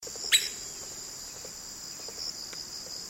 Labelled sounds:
Okinawa Woodpecker (Dendrocopos noguchii)
- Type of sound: flight call
- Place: Kunigami, Okinawa, Japan
- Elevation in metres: 300
- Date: 2014-10-29 09:00